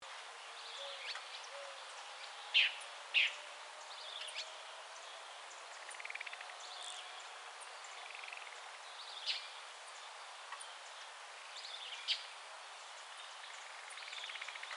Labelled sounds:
Tawny-shouldered Blackbird (Agelaius humeralis)
- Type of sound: call
- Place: Bolivia, Ciego de Ávila, Cuba
- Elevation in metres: 10
- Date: 2014-12-25 10:08
- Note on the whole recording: Identification of foreground species suggested by Andy Mitchell (thank you!). Recorded near a bridge over a river, about 10km west of Bolivia; Cave Swallows in the background